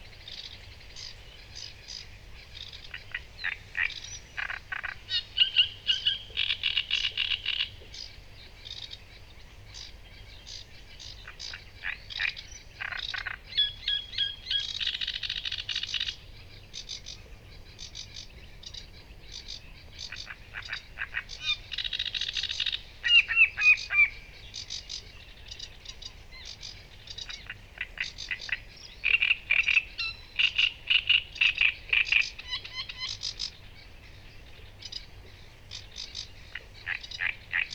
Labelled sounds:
Great Reed Warbler (Acrocephalus arundinaceus)
- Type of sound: song